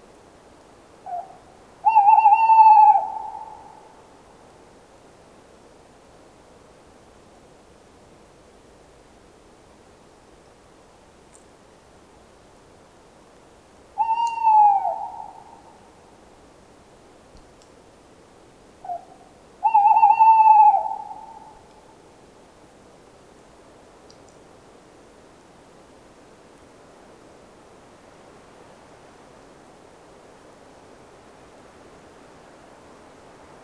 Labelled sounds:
Tawny Owl (Strix aluco)